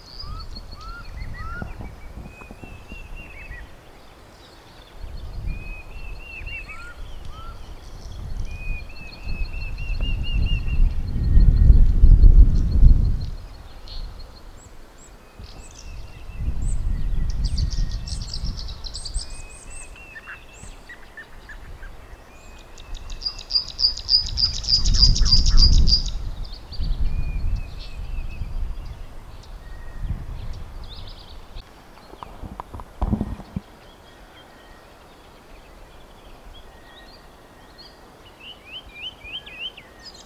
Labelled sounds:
Common Scimitarbill (Rhinopomastus cyanomelas)
- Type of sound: call